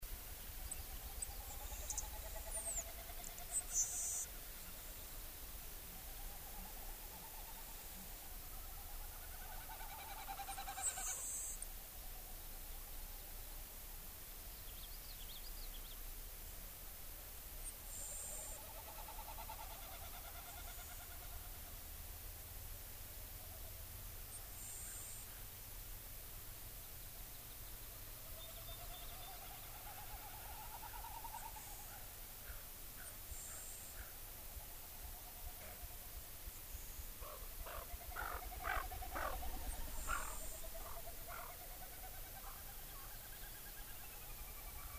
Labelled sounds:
LeConte's Sparrow (Ammospiza leconteii)
- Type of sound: song
- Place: Invermay No. 305 (near Invermay), Division No. 9, Saskatchewan, Canada
- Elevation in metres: 550
- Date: 2013-06-01 03:00
- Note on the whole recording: Note that the "flight song"-type song, given first in this recording, is regularly given by perched Le Conte's Sparrows, often as the initial song at the beginning of a period of "regular" song. Uploaded by Ian Cruickshank